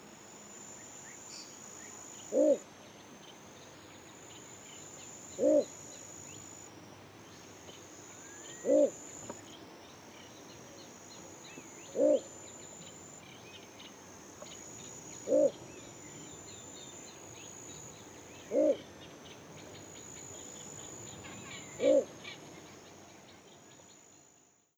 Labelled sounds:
Little Bittern (Ixobrychus minutus)
- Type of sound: song